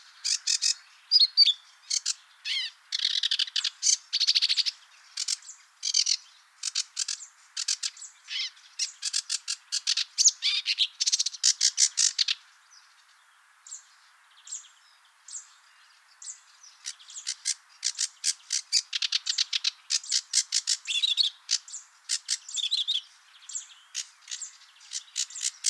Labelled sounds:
Sedge Warbler (Acrocephalus schoenobaenus)
- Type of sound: song